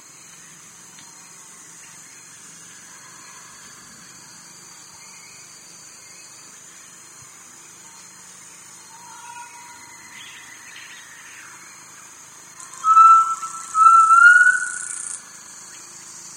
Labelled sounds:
Undulated Tinamou (Crypturellus undulatus)
- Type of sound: song